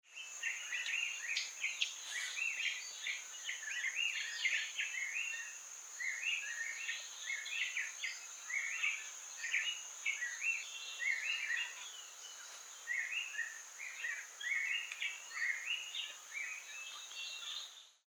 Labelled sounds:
Slender-billed Greenbul (Stelgidillas gracilirostris)
- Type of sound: call
- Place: Sempaya, Semuliki National Park, Bundibugyo, Western Region, Uganda
- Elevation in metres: 700
- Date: 2015-03-08 09:46